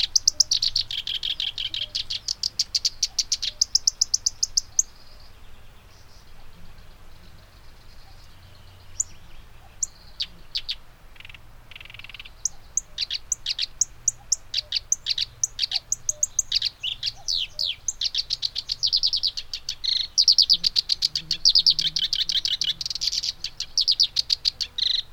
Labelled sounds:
Black-browed Reed Warbler (Acrocephalus bistrigiceps)
- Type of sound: song